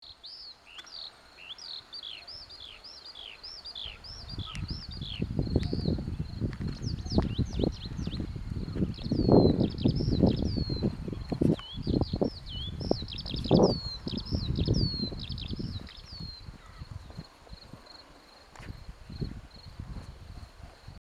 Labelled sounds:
Eurasian Skylark (Alauda arvensis)
- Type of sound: song
- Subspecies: arvensis
- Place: Toky, Pidvolochys'kyi district, Ternopil's'ka oblast, Ukraine
- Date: 2021-06-10 19:54